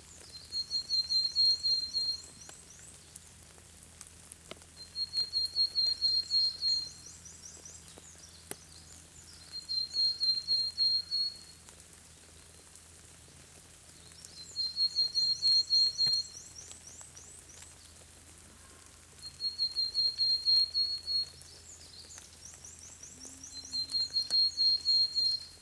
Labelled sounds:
Willow Tit (Poecile montanus)